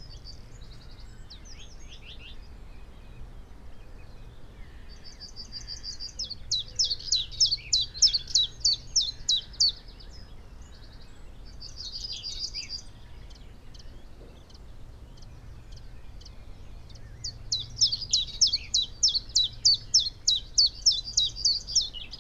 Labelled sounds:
Common Chiffchaff (Phylloscopus collybita)